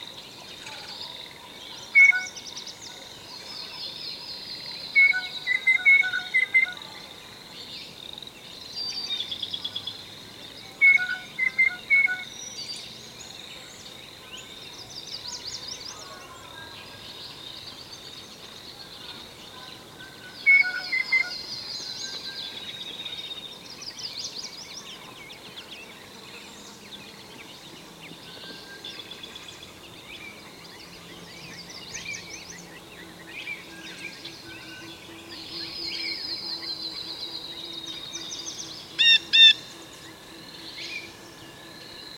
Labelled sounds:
Blue Jay (Cyanocitta cristata)
- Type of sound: call